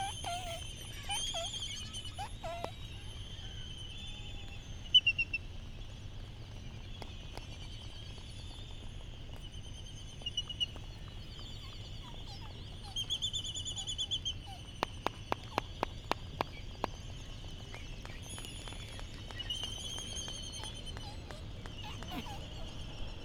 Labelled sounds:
Laysan Albatross (Phoebastria immutabilis)